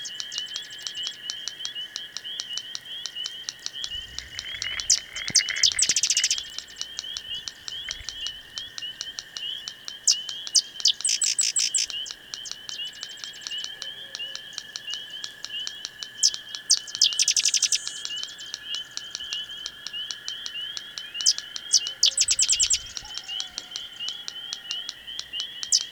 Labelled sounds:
Yellow Rail (Coturnicops noveboracensis)
- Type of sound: call